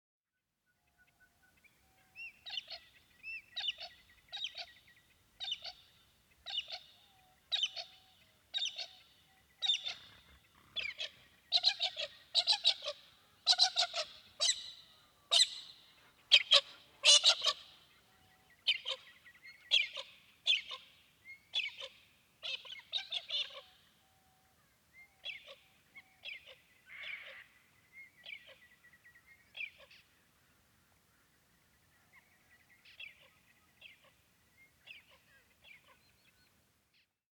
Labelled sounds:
Galah (Eolophus roseicapilla)
- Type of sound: call
- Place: Sturt NP, Olive Downs area, New South Wales, Australia
- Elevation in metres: 190
- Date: 2020-08-27 07:00